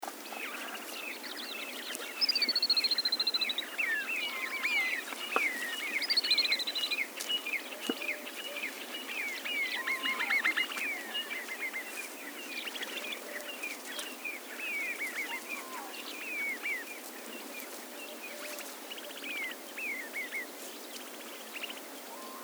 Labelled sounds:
Common Babbler (Argya caudata)
- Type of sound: call, song
- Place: Lala-Naliya Grassland Reserve, Kutch, Gujarat (approx location), India
- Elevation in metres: 80
- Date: 2013-01-30 08:00
- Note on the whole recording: [The second part of the track is the best]